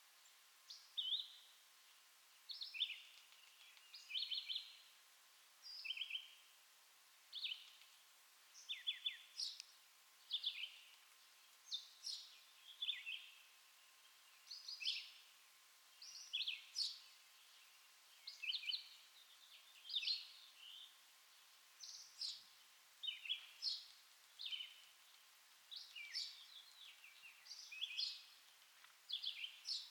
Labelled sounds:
Red-eyed Vireo (Vireo olivaceus)
- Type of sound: song
- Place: Fort Collins, Larimer County, Colorado, United States
- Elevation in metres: 1500
- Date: 2016-06-10 14:00